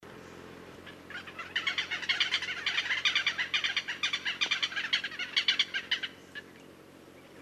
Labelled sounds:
Black-headed Woodpecker (Picus erythropygius)
- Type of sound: call
- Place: Mae Ping, Thailand
- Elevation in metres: 440
- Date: 2015-02-14 18:00